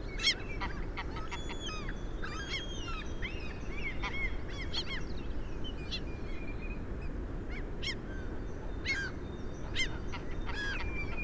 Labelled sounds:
Greylag Goose (Anser anser)
- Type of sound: call